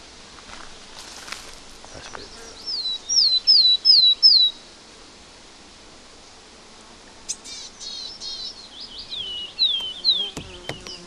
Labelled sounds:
Willow Tit (Poecile montanus)
- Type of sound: call, song
- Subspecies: borealis
- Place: Punkaharju, Savonlinna, Southern Savonia, Finland
- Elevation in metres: 90
- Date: 2014-06-29 11:00
- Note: Recording cut short by horse fly getting under the recording umbrella (again)